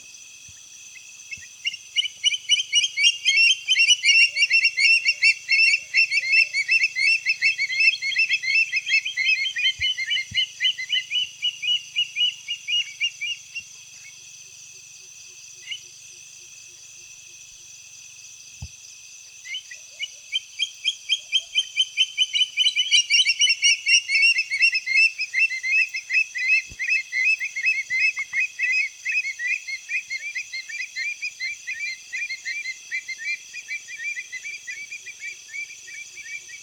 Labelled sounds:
Indian Stone-curlew (Burhinus indicus)
- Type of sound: song
- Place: Ban Maka, Kaeng Krachan, Phetchaburi, Thailand
- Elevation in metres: 130
- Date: 2019-11-18 18:30